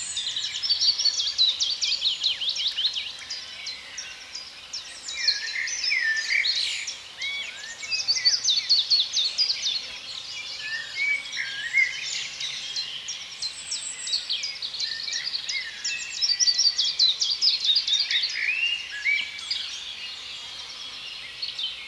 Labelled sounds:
Willow Warbler (Phylloscopus trochilus)